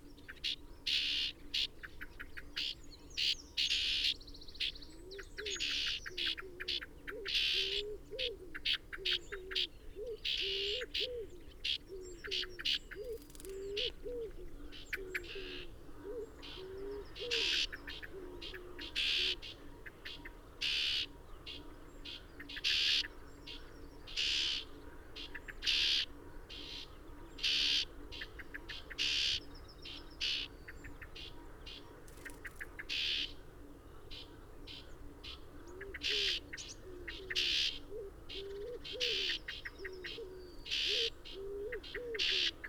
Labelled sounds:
Common Whitethroat (Curruca communis)
- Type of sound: call